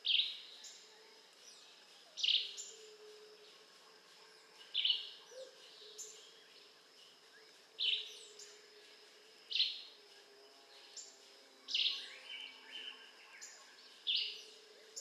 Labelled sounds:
Yellow-green Vireo (Vireo flavoviridis)
- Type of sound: song